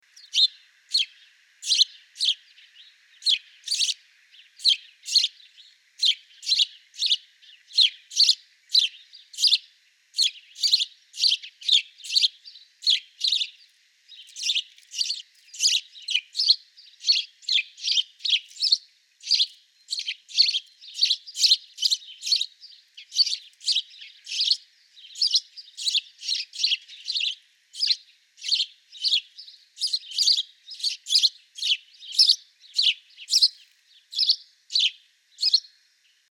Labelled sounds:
House Sparrow (Passer domesticus)
- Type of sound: song
- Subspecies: domesticus
- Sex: female, male
- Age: adult
- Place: Garmisch-Partenkirchen (near Mittenwald), Oberbayern, Bayern, Germany
- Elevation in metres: 900
- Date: 2020-02-20 10:00